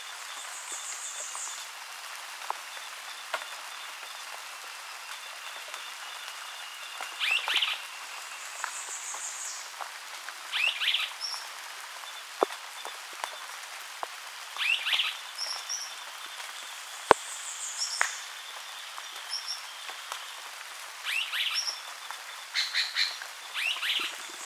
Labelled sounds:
Streaked Flycatcher (Myiodynastes maculatus)
- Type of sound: song